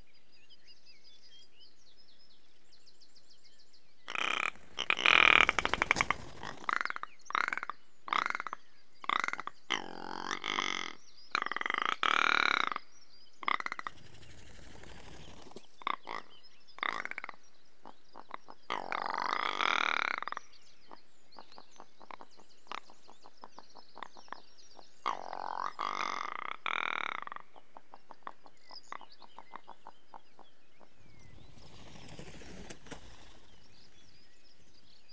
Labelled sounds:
Rock Ptarmigan (Lagopus muta)
- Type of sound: song